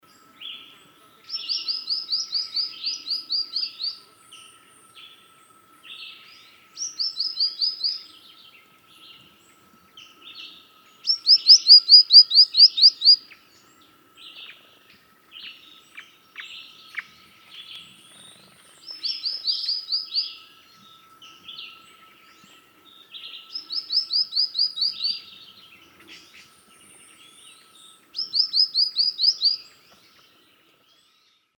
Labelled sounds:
Tropical Gnatcatcher (Polioptila plumbea)
- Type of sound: Song
- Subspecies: atricapilla
- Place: Brazil Jeremoabo, Brazil
- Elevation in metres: 300
- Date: 2004-03-26 05:54